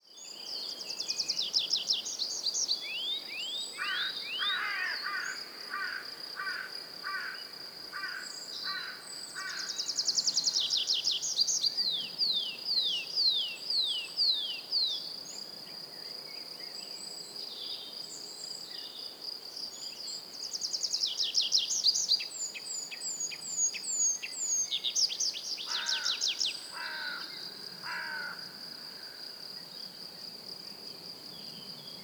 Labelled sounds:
Tree Pipit (Anthus trivialis)
- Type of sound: song
- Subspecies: trivialis
- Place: Les Bessons, Lozère, Languedoc-Roussillon Midi-Pyrénées, France
- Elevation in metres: 1200
- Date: 2016-06-05 15:10